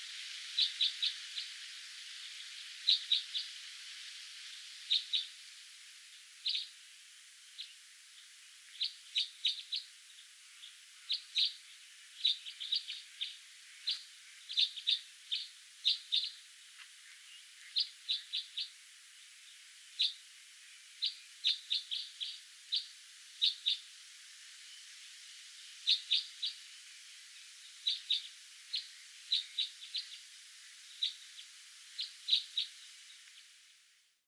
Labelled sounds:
Red Crossbill (Loxia curvirostra)
- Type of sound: call